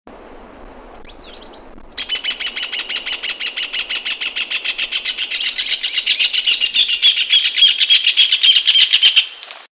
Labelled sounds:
Rufous Hornero (Furnarius rufus)
- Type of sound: duet, song
- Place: PROCOSARA, PN San Rafael, Paraguay
- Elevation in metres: 300
- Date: 2007-03-18